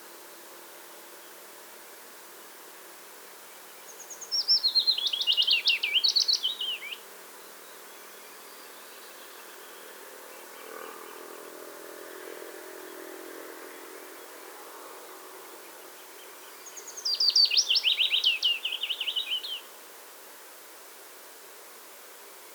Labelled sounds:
Willow Warbler (Phylloscopus trochilus)
- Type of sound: song